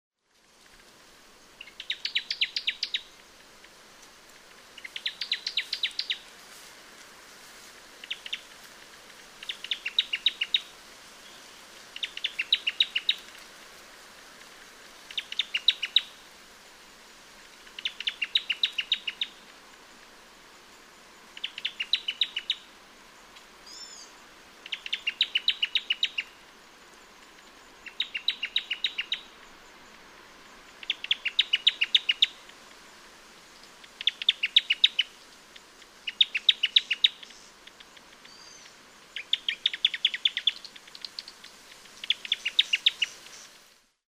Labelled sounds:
Common Newtonia (Newtonia brunneicauda)
- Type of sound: song
- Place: Ankarafantsika NP, Mahajanga, Madagascar
- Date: 2012-10-10 09:00